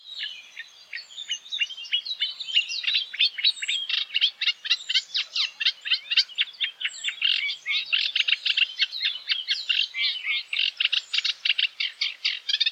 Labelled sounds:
Eurasian Reed Warbler (Acrocephalus scirpaceus)
- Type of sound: song
- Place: Groov Fontäne (near Köln), Köln, Nordrhein-Westfalen, Germany
- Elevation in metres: 50
- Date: 2019-05-30 08:30
- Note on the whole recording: - bird not seen on recording day, but seen and heard 2 days bevor at exactly the same spot - bird in reed at pond - Rode NGT2 on Zoom H4N - noise reduction in audacity, no cutting